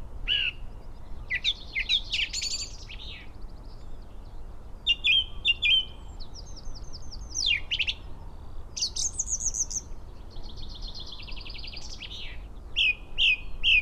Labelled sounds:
Song Thrush (Turdus philomelos)
- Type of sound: song